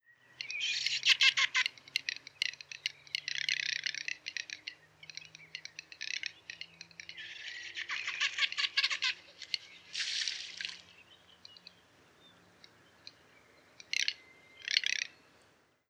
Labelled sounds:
Garganey (Spatula querquedula)
- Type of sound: call, song
- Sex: female, male
- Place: Brånsjön, Vännäs, Västerbotten County, Sweden
- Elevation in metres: 70
- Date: 2021-05-16 21:00
- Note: Two males courting the same female. Revised edit of XC649121